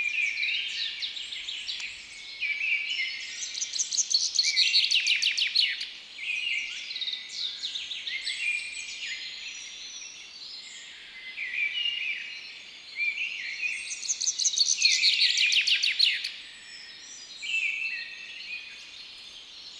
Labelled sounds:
Common Chaffinch (Fringilla coelebs)
- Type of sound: song